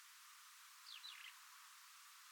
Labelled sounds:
Eurasian Skylark (Alauda arvensis)
- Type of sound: nocturnal flight call
- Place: Great Britain (near Elvington), York, England, United Kingdom
- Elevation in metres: 10
- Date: 2021-02-21 04:00